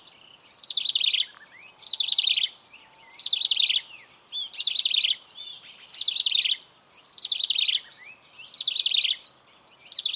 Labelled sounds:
Yellow-bellied Prinia (Prinia flaviventris)
- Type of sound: song
- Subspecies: delacouri
- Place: Tambon Bang Kacha, Amphoe Mueang Chanthaburi, Chang Wat Chanthaburi, Thailand
- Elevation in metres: 0
- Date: 2019-08-18 09:00